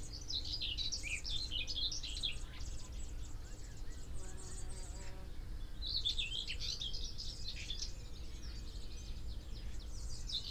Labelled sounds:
Common Whitethroat (Curruca communis)
- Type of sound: song